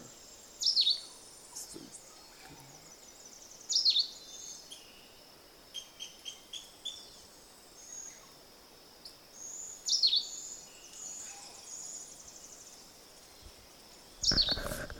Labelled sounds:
Lesser Greenlet (Pachysylvia decurtata)
- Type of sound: song
- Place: TCU Research Station, Costa Rica
- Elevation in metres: 700
- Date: 2011-05-23 08:00
- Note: forest edge, unseen